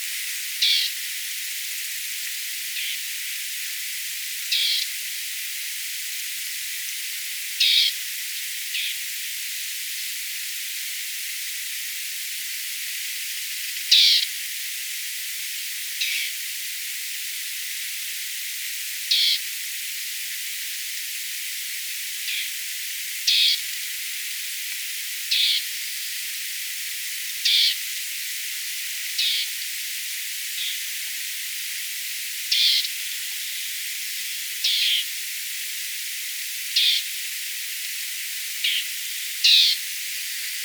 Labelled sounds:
Dartford Warbler (Curruca undata)
- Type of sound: call
- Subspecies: undata
- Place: Mexilhoeira Grande, Portimão, Faro, Portugal
- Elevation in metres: 130
- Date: 2019-06-29 08:30